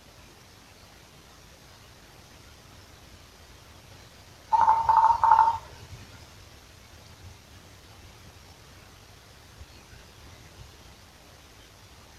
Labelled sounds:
Northern Raven (Corvus corax)